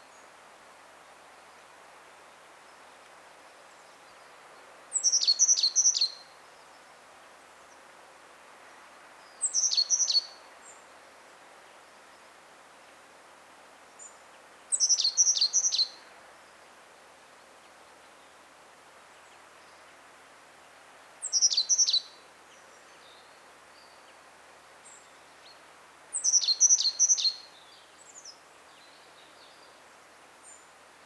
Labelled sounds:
African Blue Tit (Cyanistes teneriffae)